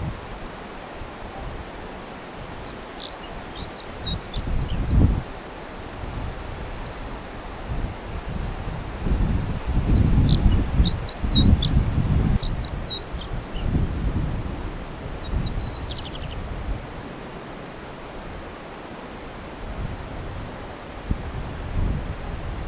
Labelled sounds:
Black Redstart (Phoenicurus ochruros)
- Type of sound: song